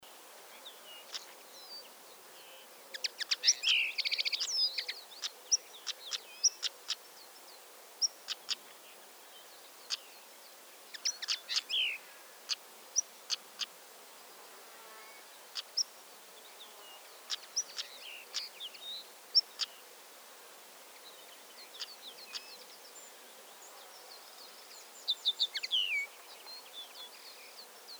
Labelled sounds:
Common Linnet (Linaria cannabina)
- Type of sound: call, song
- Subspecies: cannabina
- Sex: male
- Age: adult
- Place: Kelling Heath, Norfolk, England, United Kingdom
- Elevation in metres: 80
- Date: 2022-06-18 16:40